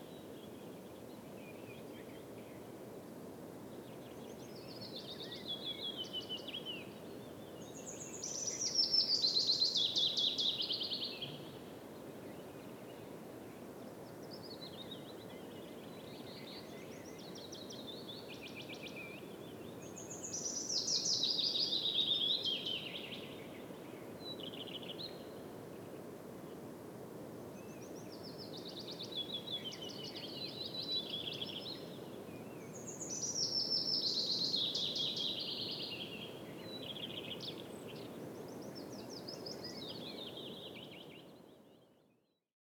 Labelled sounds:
Willow Warbler (Phylloscopus trochilus)
- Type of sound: song